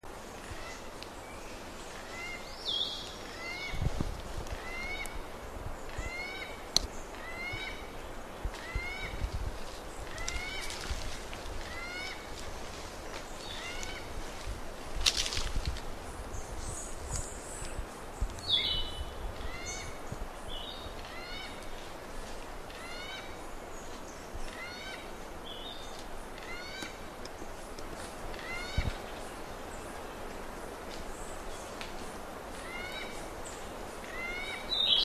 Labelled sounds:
Black-billed Mountain Toucan (Andigena nigrirostris)
- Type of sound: song
- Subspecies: spilorhynchus
- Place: Guacamayos Ridge, Napo, Ecuador
- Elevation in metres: 2000
- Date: 2007-08-11 10:30